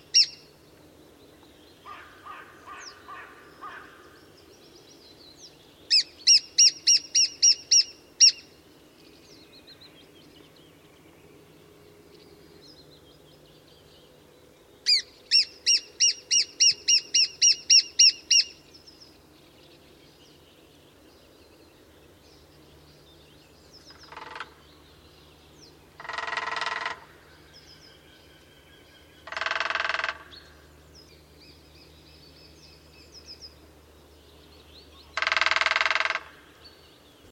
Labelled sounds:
Lesser Spotted Woodpecker (Dryobates minor)